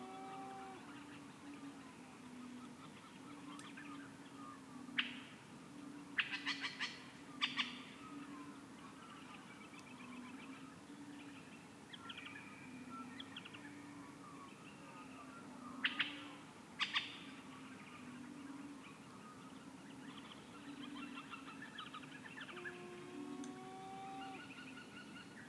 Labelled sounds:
Purple-gaped Honeyeater (Lichenostomus cratitius)